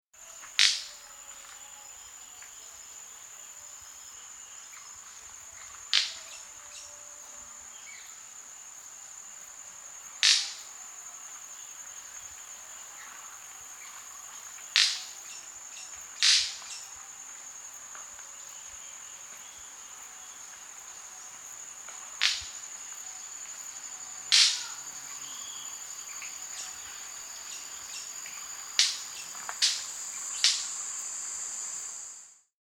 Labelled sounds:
White-bearded Manakin (Manacus manacus)
- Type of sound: wing rattle
- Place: Bellavista reserve, Victoria, Caldas, Colombia
- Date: 2009-12-27 16:30